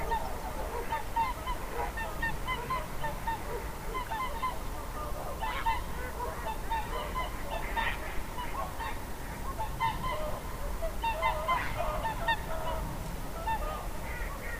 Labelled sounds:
Whooper Swan (Cygnus cygnus)
- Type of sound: call
- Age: adult
- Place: Gmina Żytno, Powiat radomszczański, województwo łódzkie, Poland
- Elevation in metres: 220
- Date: 2019-12-17 16:30